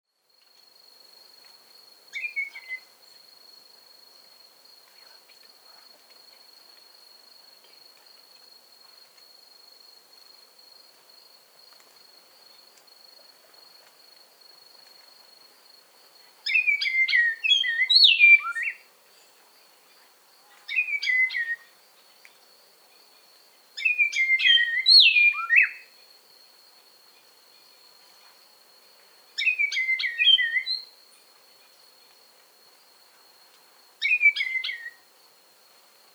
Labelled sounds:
Sooty-headed Wren (Pheugopedius spadix)
- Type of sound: song
- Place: RNA Arrierito Antioqueño, Anorí, Antioquia, Colombia
- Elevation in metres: 1600
- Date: 2017-01-22 08:46